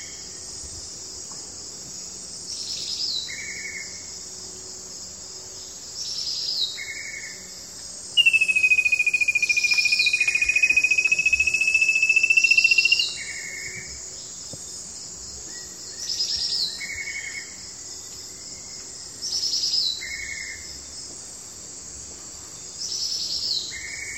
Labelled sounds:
Rufous-capped Antthrush (Formicarius colma)
- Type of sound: song